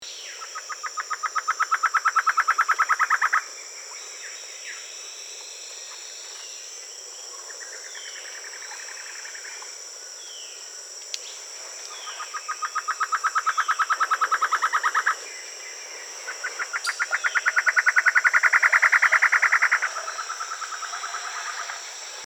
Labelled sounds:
Amazonian Antshrike (Thamnophilus amazonicus)
- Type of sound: song
- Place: Cristalino Jungle Lodge, MT, Brazil
- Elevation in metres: 250
- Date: 2009-09-29 08:00